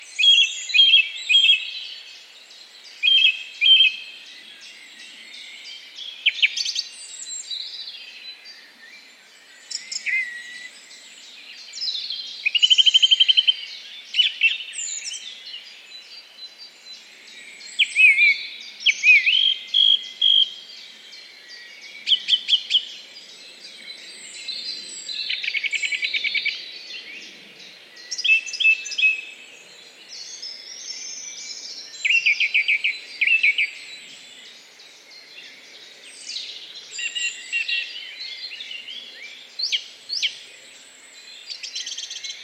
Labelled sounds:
Song Thrush (Turdus philomelos)
- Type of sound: song
- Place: Miesbach (near Schliersee), Oberbayern, Bayern, Germany
- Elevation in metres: 850
- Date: 2019-05-31 05:30